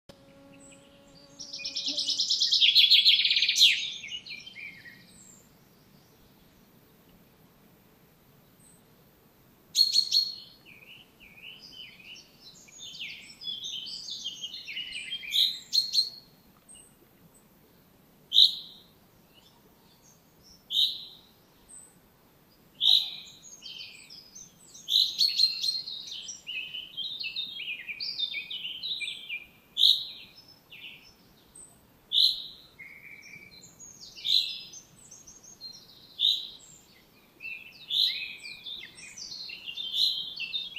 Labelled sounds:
Common Chaffinch (Fringilla coelebs)
- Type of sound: call, song
- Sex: male
- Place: Dahme-Spreewald (near Heidesee), Brandenburg, Germany
- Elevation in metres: 50
- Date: 2015-07-03 05:30